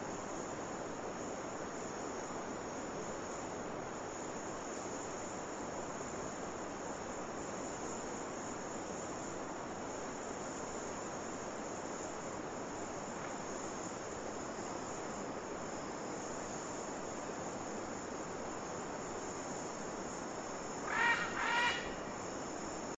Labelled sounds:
Military Macaw (Ara militaris)
- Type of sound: call